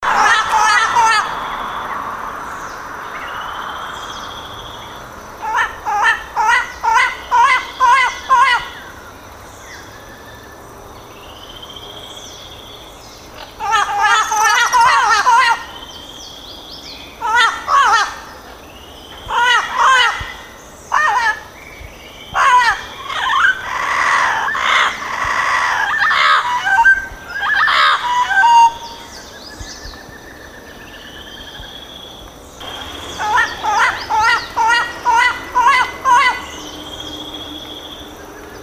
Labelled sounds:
Yellow-naped Amazon (Amazona auropalliata)
- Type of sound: call
- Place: Provincia de Guanacaste, Costa Rica
- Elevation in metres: 30
- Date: 2016-09-17 07:30